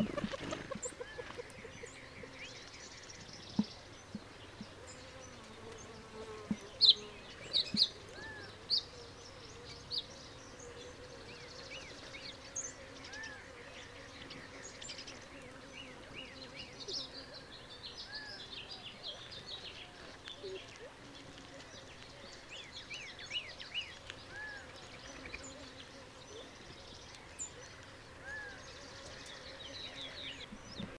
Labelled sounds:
Gambel's Quail (Callipepla gambelii)
- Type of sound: soft calls